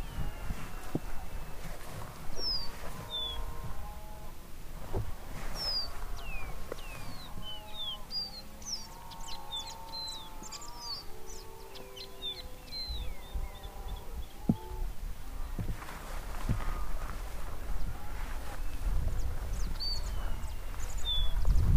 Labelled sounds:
Tawny-bellied Seedeater (Sporophila hypoxantha)
- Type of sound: song